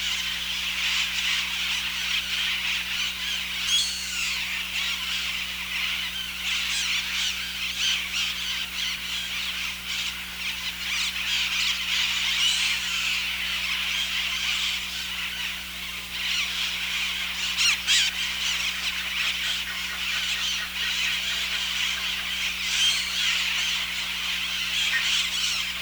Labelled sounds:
Blue-crowned Parakeet (Thectocercus acuticaudatus)
- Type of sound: flight call